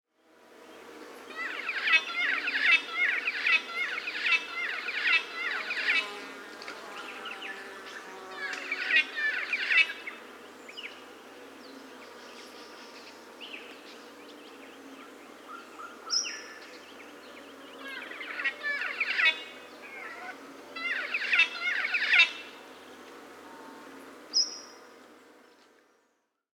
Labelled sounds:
Black-faced Cuckooshrike (Coracina novaehollandiae)
- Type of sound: song
- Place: Lune River, Huon Valley Council, Tasmania, Australia
- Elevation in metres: 50
- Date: 2020-11-18 17:30